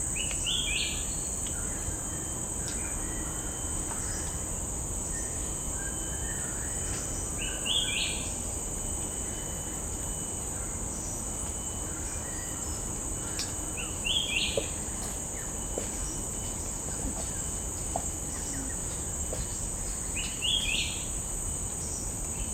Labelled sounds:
Black-crested Bulbul (Rubigula flaviventris)
- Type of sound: song
- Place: Dairy Farm Nature Park, Singapore
- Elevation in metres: 50
- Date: 2022-02-06 10:41